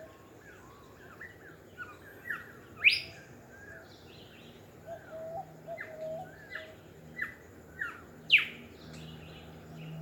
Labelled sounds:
Mangrove Golden Whistler (Pachycephala melanura)
- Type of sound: dawn song